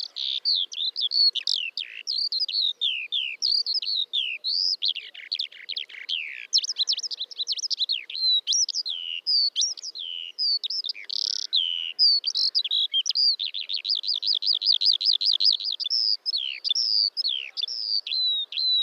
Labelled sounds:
Eurasian Skylark (Alauda arvensis)
- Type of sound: song